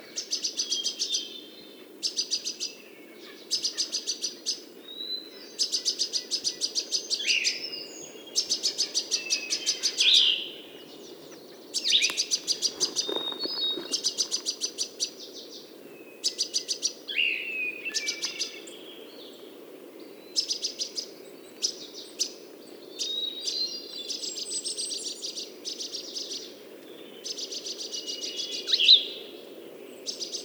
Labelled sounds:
Cassin's Vireo (Vireo cassinii)
- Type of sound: song